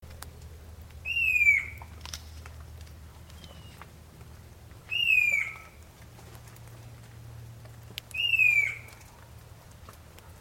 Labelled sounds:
Ocellated Tapaculo (Acropternis orthonyx)
- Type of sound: song
- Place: Serranía las Baldías, San Félix, Bello, Antioquia, Colombia
- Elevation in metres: 3100
- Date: 2014-12-13 09:00